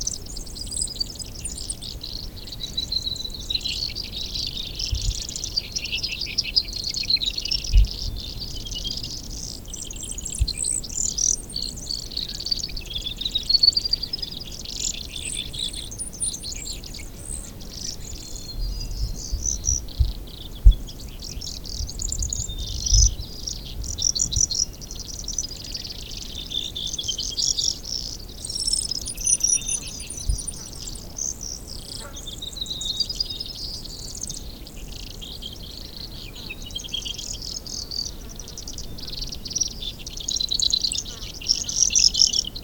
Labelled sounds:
Brewer's Sparrow (Spizella breweri)
- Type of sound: song